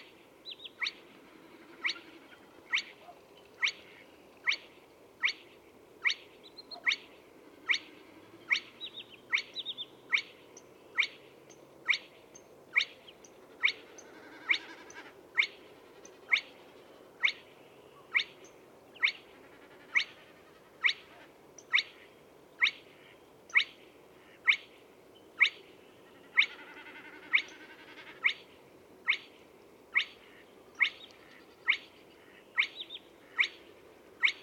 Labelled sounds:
Spotted Crake (Porzana porzana)
- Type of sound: song